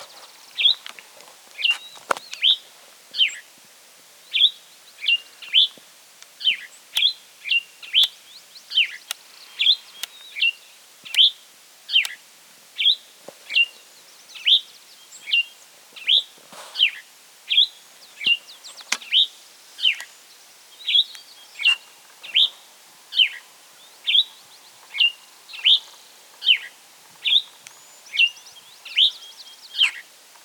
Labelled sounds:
Grey Vireo (Vireo vicinior)
- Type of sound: song
- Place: PCT east of Kitchen Creek, San Diego County, California, United States
- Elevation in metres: 1300
- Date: 2017-04-01 08:00
- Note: High pass filter (2000Hz, 6dB roll off); Amplified 25.5dB